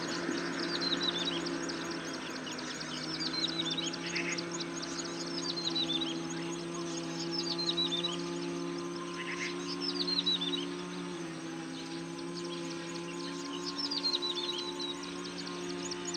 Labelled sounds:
Yellow-bellied Prinia (Prinia flaviventris)
- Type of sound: song
- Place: Fenglin Township, Taiwan
- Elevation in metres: 80
- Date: 2021-03-30 07:00